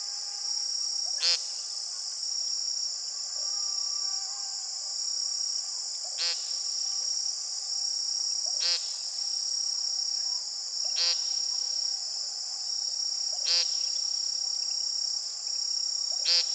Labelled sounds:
American Woodcock (Scolopax minor)
- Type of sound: song